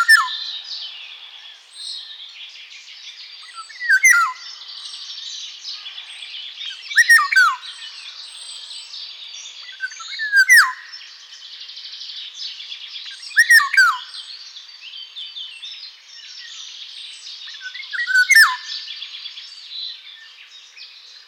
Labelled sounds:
Eurasian Golden Oriole (Oriolus oriolus)
- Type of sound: song